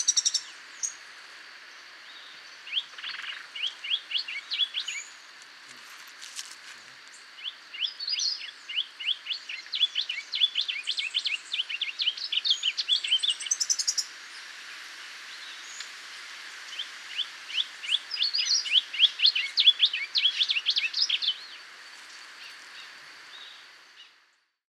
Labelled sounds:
Chiriqui Yellowthroat (Geothlypis chiriquensis)